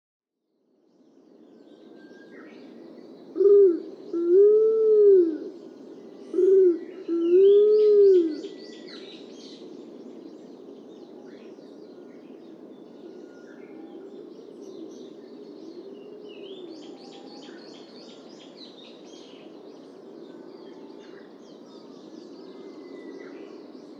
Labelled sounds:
Japanese Wood Pigeon (Columba janthina)
- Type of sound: song
- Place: Tairo-Ike, Miyakejima, Japan
- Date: 2015-05-22 8:00